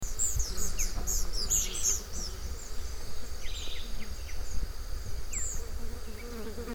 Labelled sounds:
Variegated Flycatcher (Empidonomus varius)
- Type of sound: song
- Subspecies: varius
- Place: Forestal Belga (Cruce Caballero), San Pedro, Misiones, Argentina
- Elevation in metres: 420
- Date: 2019-10-11 10:00
- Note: BLL515-08 "AVES ARGENTINAS/AOP Inventario Fauna"